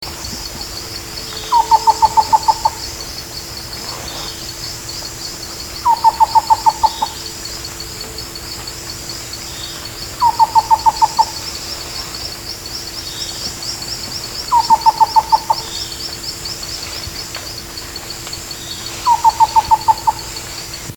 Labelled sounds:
White-lored Antpitta (Hylopezus fulviventris)
- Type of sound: song
- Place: Kapawi Lodge, 170km SE Puyo, Pastaza Province, Ecuador
- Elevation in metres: 260
- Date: 2001-04-08 11:00